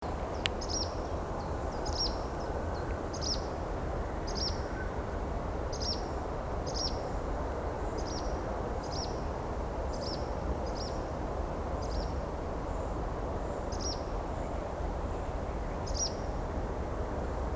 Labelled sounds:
Barn Swallow (Hirundo rustica)
- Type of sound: flight call
- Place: Cheboksary, gorod Cheboksary, Chuvashia, Russian Federation
- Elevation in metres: 180
- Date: 2015-06-29 13:00